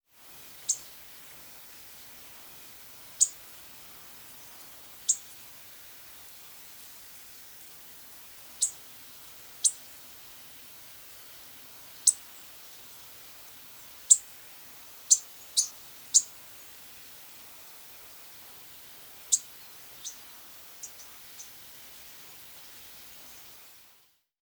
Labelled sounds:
Lucy's Warbler (Leiothlypis luciae)
- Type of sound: call
- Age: adult
- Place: Madera Canyon area, AZ, United States
- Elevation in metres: 1500
- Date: 2022-05-04 09:44